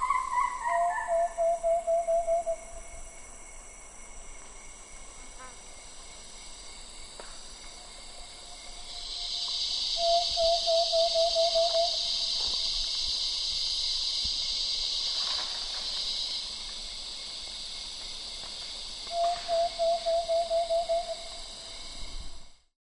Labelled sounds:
Yellow-spotted Barbet (Buccanodon duchaillui)
- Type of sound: song